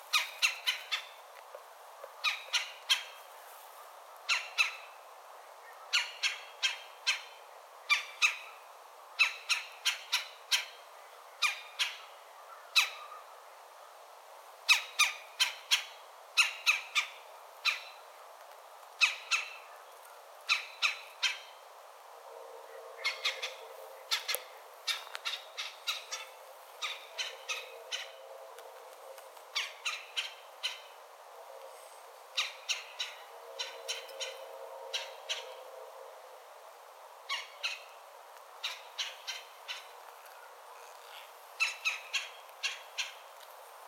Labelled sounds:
Red-bellied Woodpecker (Melanerpes carolinus)
- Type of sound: call
- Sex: male
- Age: adult
- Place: Mill Pond, Barnstable, United States
- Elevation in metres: 10
- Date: 2020-01-29 09:30